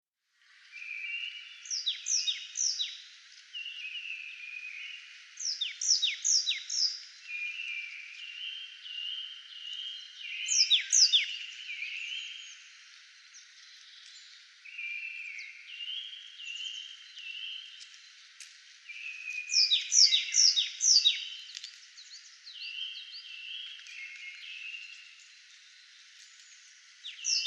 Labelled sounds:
Marsh Tit (Poecile palustris)
- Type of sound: song
- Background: Koolmees)
- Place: Waharday, Luxembourg, Belgium
- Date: 2007-03-16 14:20